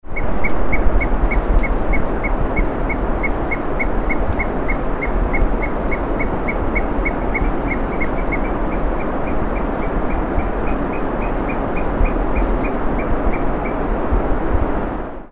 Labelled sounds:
Rufous-bellied Bush Tyrant (Myiotheretes fuscorufus)
- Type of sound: call
- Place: Jorimayo, Marcapata, Cusco, Peru
- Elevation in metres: 2500
- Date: 2008-06-08 07:10